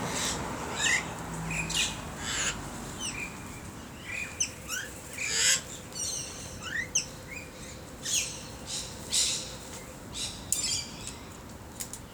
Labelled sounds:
Common Myna (Acridotheres tristis)
- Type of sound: song